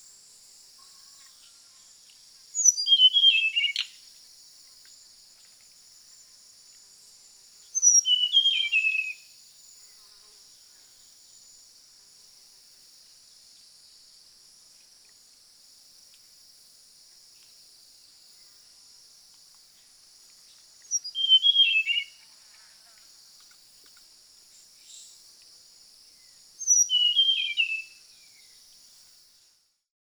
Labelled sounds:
Banggai Jungle Flycatcher (Cyornis pelingensis)
- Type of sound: song